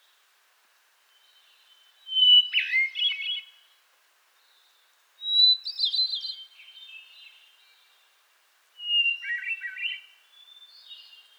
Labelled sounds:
Hermit Thrush (Catharus guttatus)